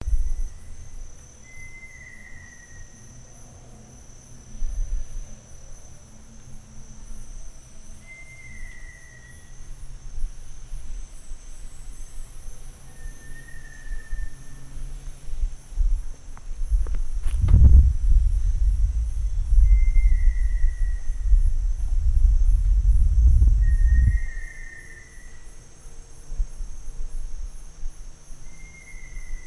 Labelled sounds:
Little Tinamou (Crypturellus soui)
- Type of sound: song
- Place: San Francisco Nature Reserve, Torti, Panama
- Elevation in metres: 320
- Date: 2017-02-09 18:24